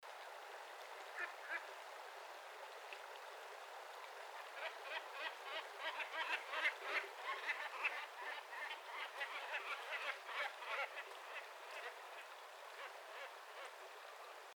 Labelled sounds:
Puna Ibis (Plegadis ridgwayi)
- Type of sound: call, flight call
- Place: Yavi, Yavi, Jujuy, Argentina
- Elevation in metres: 3400
- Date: 2017-07-06 10:30